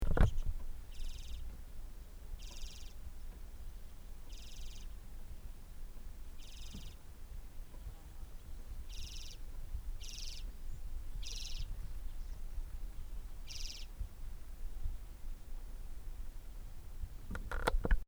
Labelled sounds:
Lesser Redpoll (Acanthis cabaret)
- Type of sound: call, flight call
- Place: Great Britain (near Slaidburn), Lancashire, England, United Kingdom
- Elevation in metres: 280
- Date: 2019-07-28 11:30
- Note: Calls from bird feeding at moorland edge of conifer belt